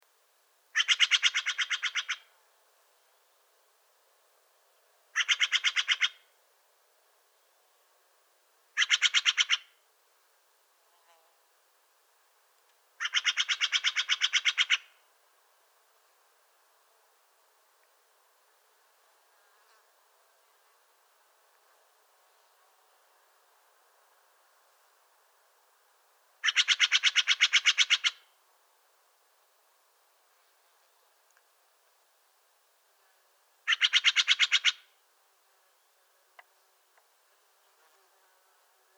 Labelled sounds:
Steller's Jay (Cyanocitta stelleri)
- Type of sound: call
- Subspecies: macrolopha
- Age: adult
- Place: Clark Peak area, Pinaleño Mountains, Graham County, Arizona, United States
- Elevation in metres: 2700
- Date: 2020-06-10 18:08
- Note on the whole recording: calling from 12 m up, semi-exposed perch in a pine; C. s. diademata of Phillips et al